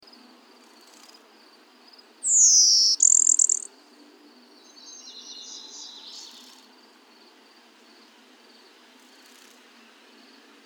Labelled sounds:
Blue-winged Warbler (Vermivora cyanoptera)
- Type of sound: song
- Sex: male
- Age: adult
- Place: Hudson (near Nashua), Hillsborough County, New Hampshire, United States
- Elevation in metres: 70
- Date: 2019-06-22 07:30